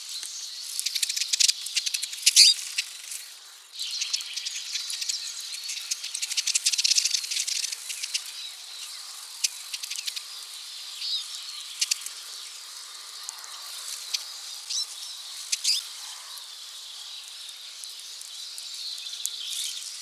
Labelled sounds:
Eurasian Siskin (Spinus spinus)
- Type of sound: call, flight call
- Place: Włodawa (near Żłobek), włodawski, lubelskie, Poland
- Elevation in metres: 160
- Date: 2019-03-21 09:00